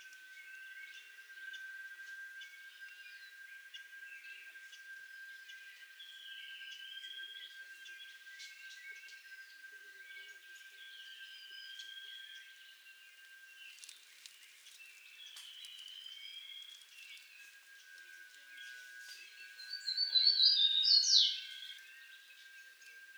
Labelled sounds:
Fan-tailed Warbler (Basileuterus lachrymosus)